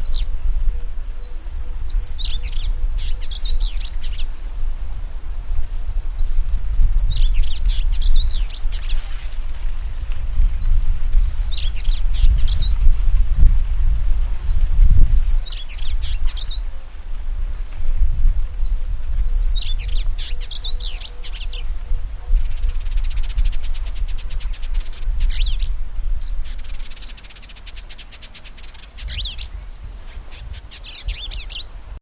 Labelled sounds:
Purple Indigobird (Vidua purpurascens)